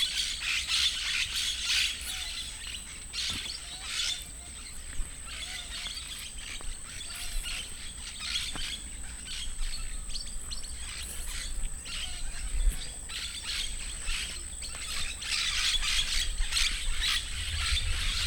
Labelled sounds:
Blue-headed Parrot (Pionus menstruus)
- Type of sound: song